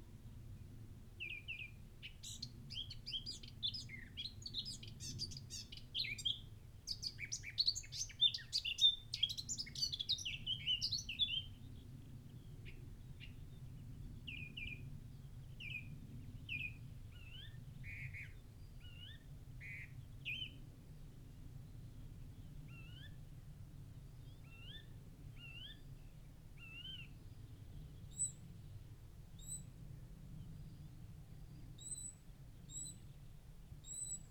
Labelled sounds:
Eurasian Blackcap (Sylvia atricapilla)
- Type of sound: song